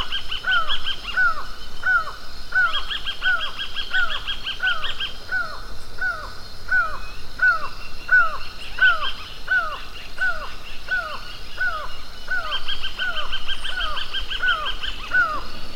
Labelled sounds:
Laughing Falcon (Herpetotheres cachinnans)
- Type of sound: call